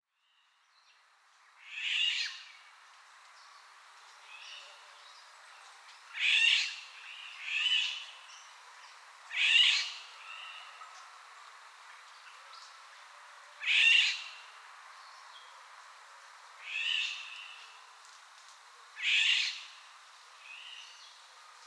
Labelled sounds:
Eurasian Golden Oriole (Oriolus oriolus)
- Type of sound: call
- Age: adult
- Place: Galez, Hautes-Pyrénées, Occitanie, Barran, France
- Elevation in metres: 460
- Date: 2023-07-30 15:34